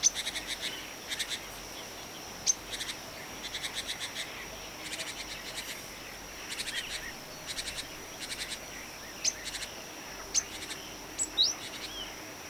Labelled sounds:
Great Tit (Parus major)
- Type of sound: song